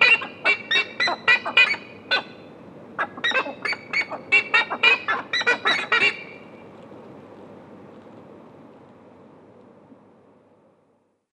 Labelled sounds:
Black-faced Ibis (Theristicus melanopis)
- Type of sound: song